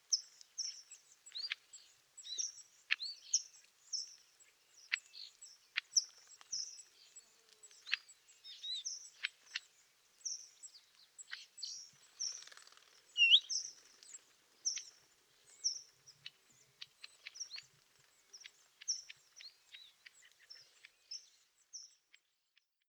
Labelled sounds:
Bluethroat (Luscinia svecica)